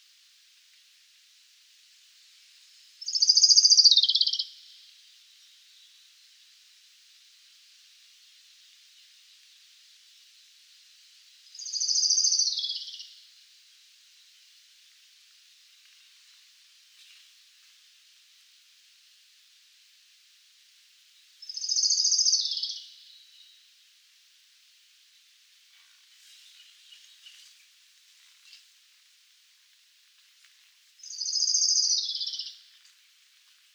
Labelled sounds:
Orange-crowned Warbler (Leiothlypis celata)
- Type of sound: song